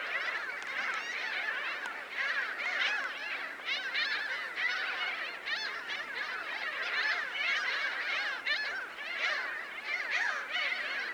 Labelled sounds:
Mediterranean Gull (Ichthyaetus melanocephalus)
- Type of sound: flight call